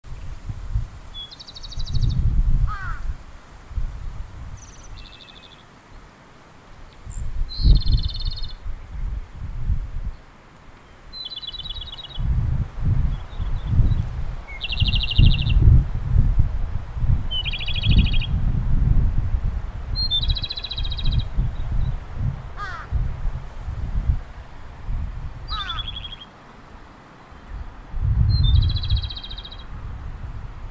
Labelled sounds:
Japanese Robin (Larvivora akahige)
- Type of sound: song
- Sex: male
- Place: selo Gornoye, ostrov Iturup, Sakhalinskaya oblast', Russian Federation
- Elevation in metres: 80
- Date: 2017-05-10 16:30